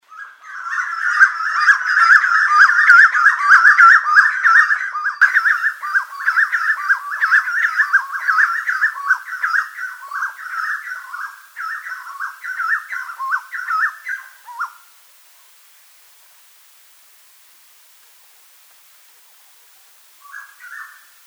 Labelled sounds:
Chestnut Wood Quail (Odontophorus hyperythrus)
- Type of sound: song
- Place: SFF Otun-Quimbaya, Pereira, Risaralda, C Andes, Colombia
- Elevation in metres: 1875
- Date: 2012-04-25 07:13
- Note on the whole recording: Sendero los Bejucos. Montane forest. Two groups, one on either side of trail